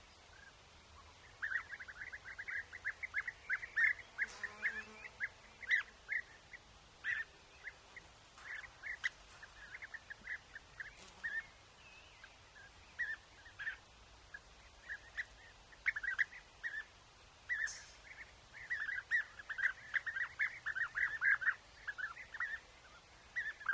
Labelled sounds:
European Bee-eater (Merops apiaster)